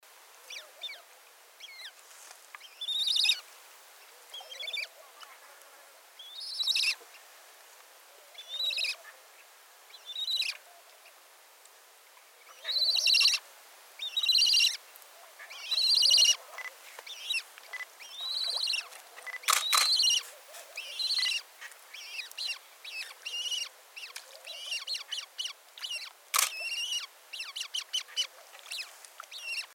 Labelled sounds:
Crab-plover (Dromas ardeola)
- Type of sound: begging call
- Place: Makkah Province, Saudi Arabia
- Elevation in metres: 0
- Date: 2014-01-19 11:00